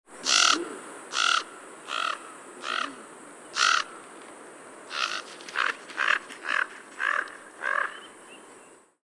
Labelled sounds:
White-necked Raven (Corvus albicollis)
- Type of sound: call
- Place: Plains around Chelinda, Nyika NP, Malawi
- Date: 2017-12-09 15:00